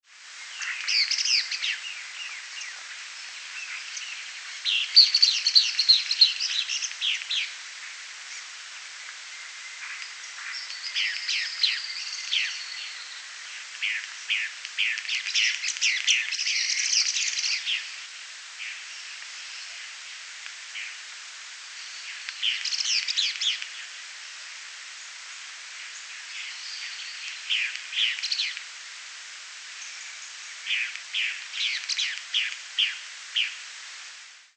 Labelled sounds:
Three-striped Flycatcher (Conopias trivirgatus)
- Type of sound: song
- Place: PN San Rafael-Di Tore, Itapua, Paraguay
- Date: 2000-07-30